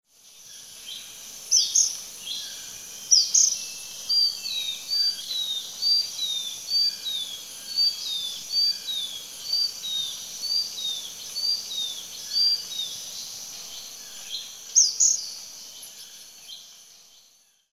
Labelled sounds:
Ruddy-tailed Flycatcher (Terenotriccus erythrurus)
- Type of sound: call, song
- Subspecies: fulvigularis
- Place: Esmeraldas: Playa de Oro, village and vicinity, Río Santiago, Ecuador
- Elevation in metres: 130
- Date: 1997-08-12